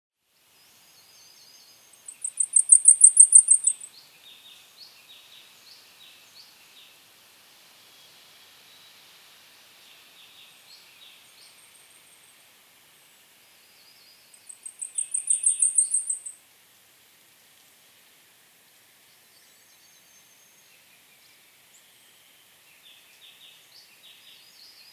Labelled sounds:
Blackpoll Warbler (Setophaga striata)
- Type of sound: song
- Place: Appalachian Trail - Saddleback Mountain, Franklin Co, Maine, United States
- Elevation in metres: 800
- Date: 2012-05-26 10:51